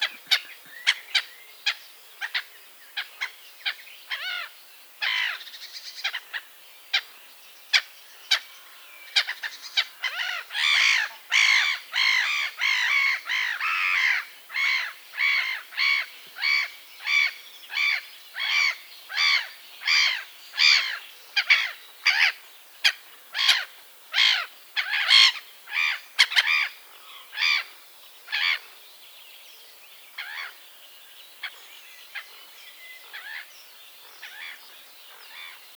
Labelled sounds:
Black-headed Gull (Chroicocephalus ridibundus)
- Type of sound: flight call
- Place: Weilheim-Schongau (near Wessobrunn), Upper Bavaria, Bavaria, Germany
- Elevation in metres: 600
- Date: 2023-06-18 07:11